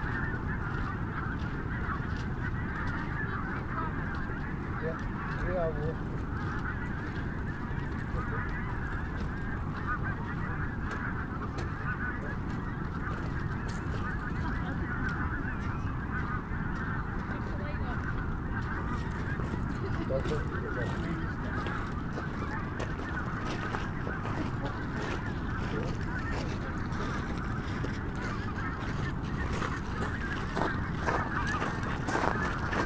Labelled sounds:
Pink-footed Goose (Anser brachyrhynchus)